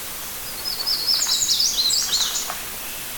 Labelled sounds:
St. Lucia Warbler (Setophaga delicata)
- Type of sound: song
- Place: Quilesse Forest Reserve, west of Micoud, St. Lucia, St Lucia
- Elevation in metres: 270
- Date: 1994-04-25